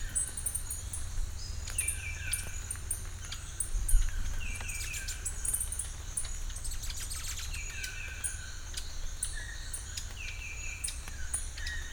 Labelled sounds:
Grey-headed Tanager (Eucometis penicillata)
- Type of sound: call
- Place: Pipeline Road, Soberania National Park, Panama
- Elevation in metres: 70
- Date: 2017-06-01 06:10